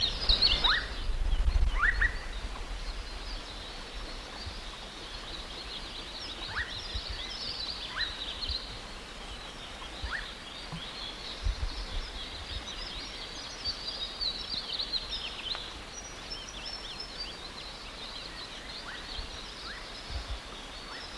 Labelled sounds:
Satanic Nightjar (Eurostopodus diabolicus)
- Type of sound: call
- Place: Sulawesi; Lore Lindu NP, above Anaso, Indonesia
- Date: 2000-04-04
- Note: Previously published on AVoCet as AV5112. Certainty: less than 100%; requires confirmation. ID determined by: seen just before dawn in flight; quite a large nightjar, seemed to have pale markings on the upperparts and possibly even some pale in the wing but very difficult to see, it wasn't quite light enough, eyeshine was yellow. [Ed.: similar in tone to main song strophe in AV 3310 but as single notes]. GPS: Xeno-canto